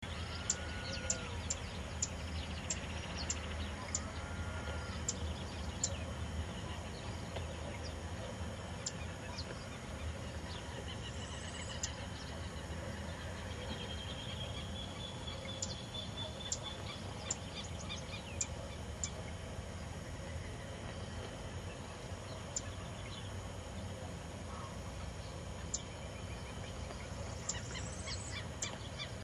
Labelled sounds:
Tropical Parula (Setophaga pitiayumi)
- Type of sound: call, song, and at the end, calls, song at the backgrounds
- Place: Minas, Uruguay
- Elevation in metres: 00
- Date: 2006-09-08 8:30